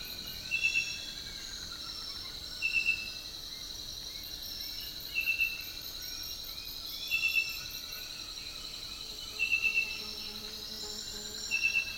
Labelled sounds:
Scaly-breasted Woodpecker (Celeus grammicus)